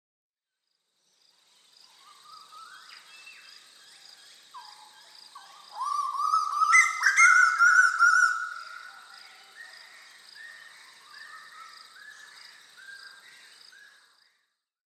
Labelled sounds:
Pacific Koel (Eudynamys orientalis)
- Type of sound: call, song
- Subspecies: cyanocephalus
- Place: Koombooloomba, Tablelands Regional, Queensland, Australia
- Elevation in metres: 700
- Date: 2020-01-19 07:30